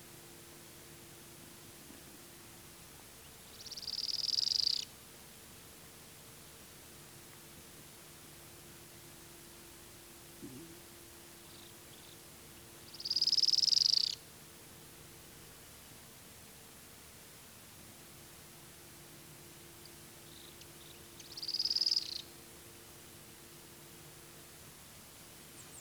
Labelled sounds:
Streak-backed Canastero (Asthenes wyatti)